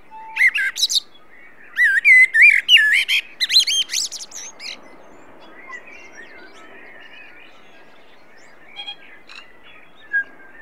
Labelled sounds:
Common Blackbird (Turdus merula)
- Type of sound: song